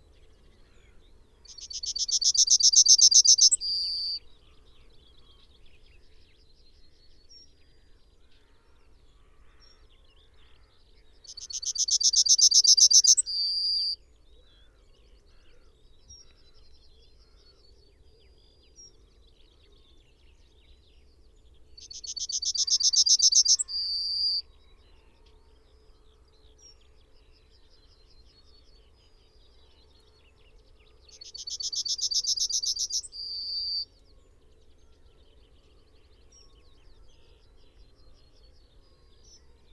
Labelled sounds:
Yellowhammer (Emberiza citrinella)
- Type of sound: song